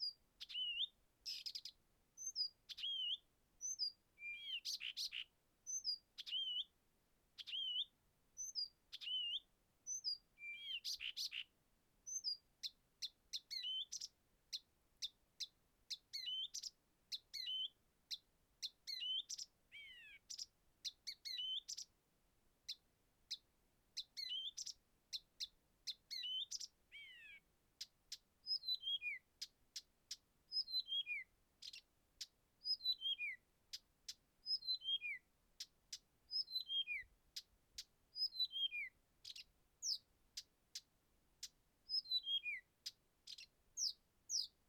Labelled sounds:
Blyth's Reed Warbler (Acrocephalus dumetorum)
- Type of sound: song